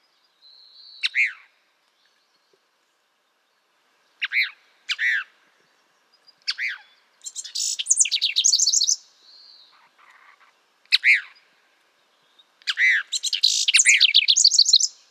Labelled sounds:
Cassin's Kingbird (Tyrannus vociferans)
- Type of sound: call